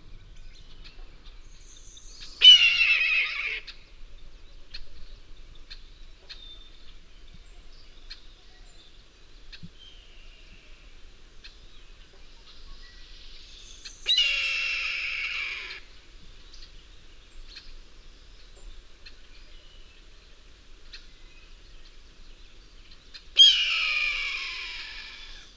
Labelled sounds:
Red-tailed Hawk (Buteo jamaicensis)